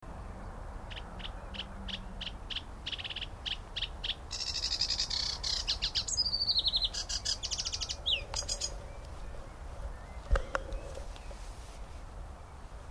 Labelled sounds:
Sedge Warbler (Acrocephalus schoenobaenus)
- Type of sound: Song
- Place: Send, Surrey, England, United Kingdom
- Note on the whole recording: Part two of song